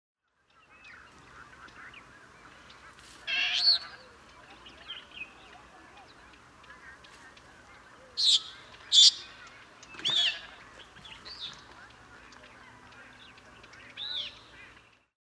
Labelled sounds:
Red-bellied Parrot (Poicephalus rufiventris)
- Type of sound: call
- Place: Awash National Park, Ethiopia
- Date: 2015-12-05 8:00